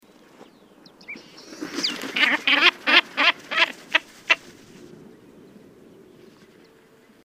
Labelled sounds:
Puna Ibis (Plegadis ridgwayi)
- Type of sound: call
- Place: Chucuita, Lake Titicaca, Puno, Peru
- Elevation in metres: 3850
- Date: 2009-11-04 08:00